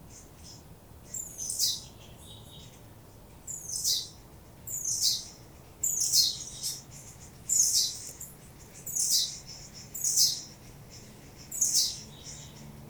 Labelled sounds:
Rufous-browed Wren (Troglodytes rufociliatus)
- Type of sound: subsong
- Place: Zoológico de San José, San Cristóbal de las Casas, Chiapas, Mexico
- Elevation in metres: 2400
- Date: 2021-08-30 08:01